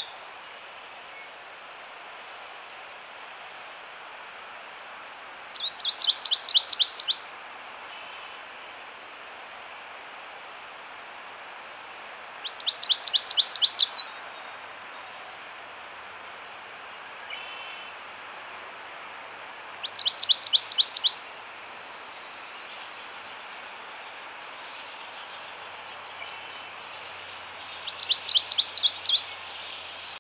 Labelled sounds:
American Goldfinch (Spinus tristis)
- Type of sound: song